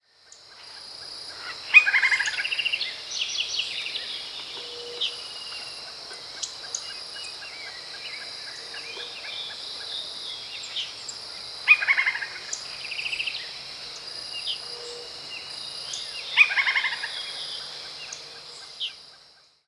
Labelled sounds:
Lineated Woodpecker (Dryocopus lineatus)
- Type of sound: song
- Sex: female
- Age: adult
- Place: Libertador General San Martín Department, Misiones, Misiones Province, Argentina
- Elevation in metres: 170
- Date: 2020-09-17 08:30
- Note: Una hembra vocalizando en el área de restauración de selva con yerba mate. Reserva Privada Curindy